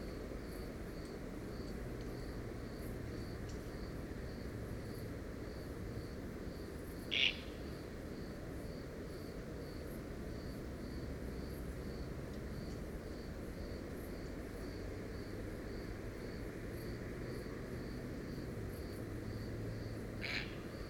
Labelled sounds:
Purple Heron (Ardea purpurea)
- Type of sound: nocturnal flight call